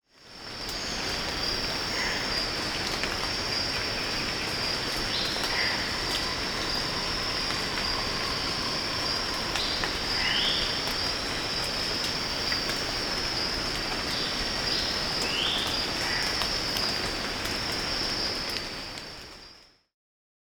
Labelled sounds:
Bornean Banded Pitta (Hydrornis schwaneri)
- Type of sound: call
- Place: near Ginseng Camp, Maliau Basin, Sabah, Malaysia
- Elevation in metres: 750
- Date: 2015-07-26 08:00